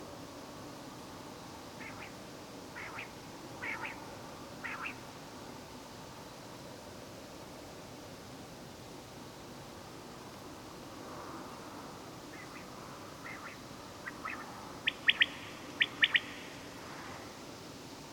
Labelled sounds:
Common Quail (Coturnix coturnix)
- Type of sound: flight call, nocturnal flight call, song
- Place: Les Molières, Essonne, Île-de-France, France
- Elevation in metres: 170
- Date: 2021-07-22 04:00